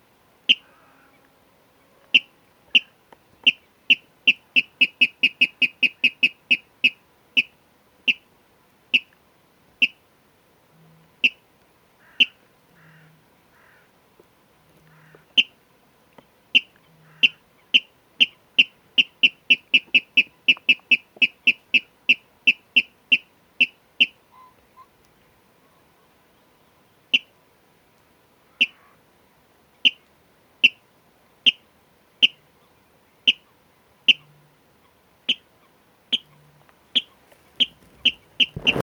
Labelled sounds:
Water Rail (Rallus aquaticus)
- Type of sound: song